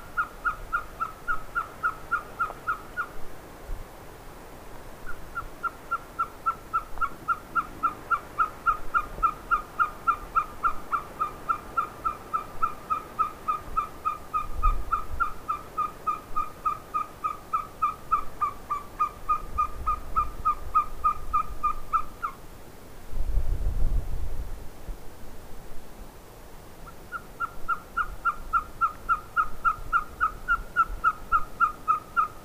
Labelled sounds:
Austral Pygmy Owl (Glaucidium nana)
- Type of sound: song